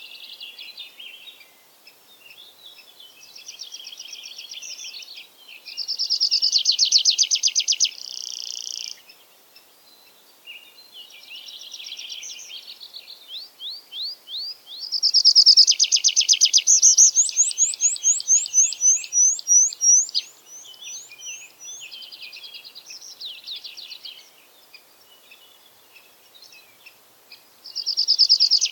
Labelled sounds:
Tree Pipit (Anthus trivialis)
- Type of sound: song